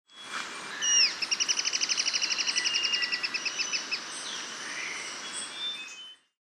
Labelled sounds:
Spot-crowned Woodcreeper (Lepidocolaptes affinis)
- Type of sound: song
- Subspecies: neglectus
- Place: Sendero los Quetzales (Cerro Punta side), Panama
- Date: 2015-03-02 7:00